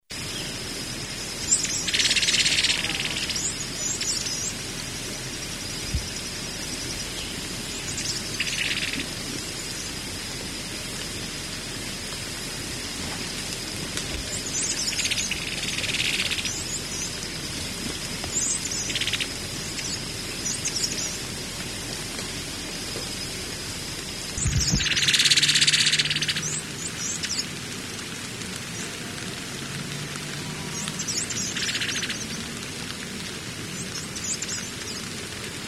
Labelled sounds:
Pale-headed Brushfinch (Atlapetes pallidiceps)
- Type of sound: duet
- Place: Azuay: upper Yunguilla Valley, Ecuador
- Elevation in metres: 1900
- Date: 2001-03-18 11:00